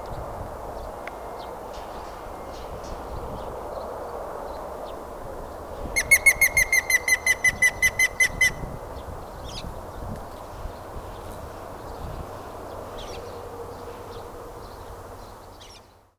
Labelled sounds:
Grey-headed Woodpecker (Picus canus)
- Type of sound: song